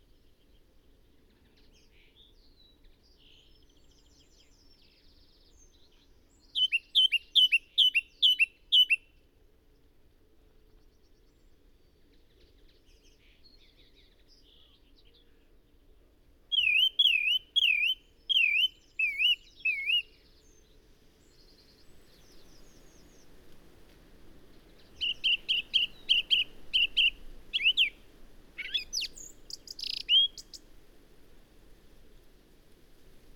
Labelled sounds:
Song Thrush (Turdus philomelos)
- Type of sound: song